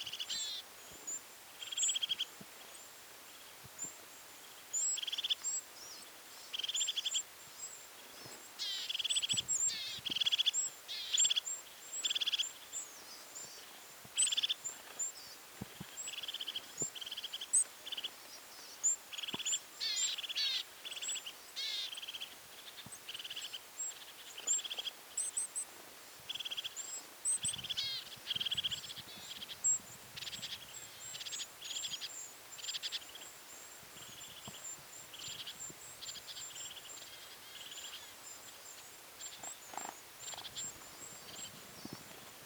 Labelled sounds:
European Crested Tit (Lophophanes cristatus)